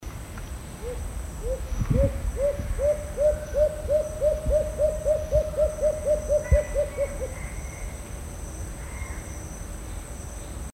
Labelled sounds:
Yellow-bibbed Fruit Dove (Ptilinopus solomonensis)
- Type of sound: song
- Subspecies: solomonensis
- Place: Tawaitara 3 km E Kirakira, Makira, Solomon Islands
- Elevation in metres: 20
- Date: 2006-11-23 17:55
- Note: Not seen. Tape ref. A 588